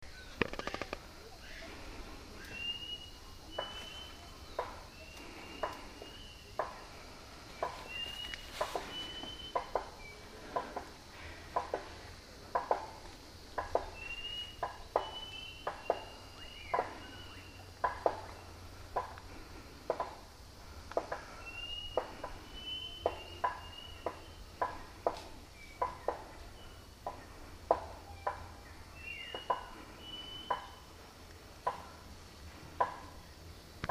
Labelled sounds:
Striped Cuckoo (Tapera naevia)
- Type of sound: song
- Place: Cerro Guanacaure, Dept. of Choluteca, Honduras
- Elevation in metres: 600
- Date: 2015-07-11 08:00